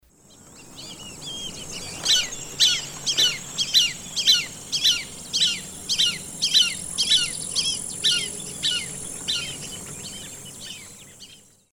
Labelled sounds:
Black-bellied Whistling Duck (Dendrocygna autumnalis)
- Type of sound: flight call
- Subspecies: autumnalis
- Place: Guayas: Laguna El Canclón, Ecuador
- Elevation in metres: 10
- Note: Moore et al. 2013: Bird Sounds of Ecuador DVD 1-2 birds